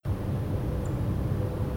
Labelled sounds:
Song Thrush (Turdus philomelos)
- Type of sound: flight call
- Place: Châlons-en-Champagne, Marne, Grand Est, France
- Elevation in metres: 80
- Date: 2018-09-26 01:00